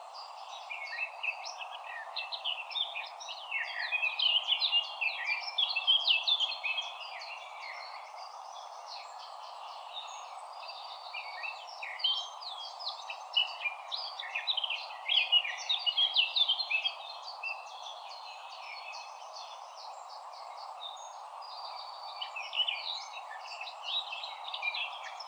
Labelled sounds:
Eurasian Blackcap (Sylvia atricapilla)
- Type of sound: song